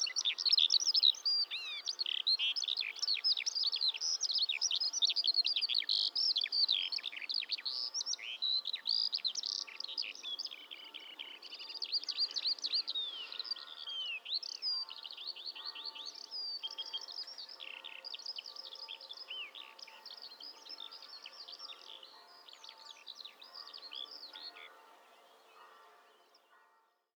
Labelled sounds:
Eurasian Skylark (Alauda arvensis)
- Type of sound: song